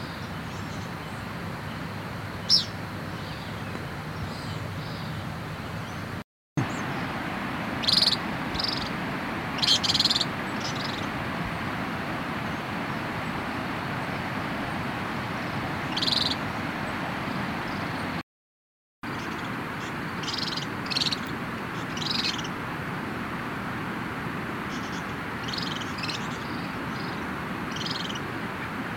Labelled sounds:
Coopmans's Elaenia (Elaenia brachyptera)
- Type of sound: call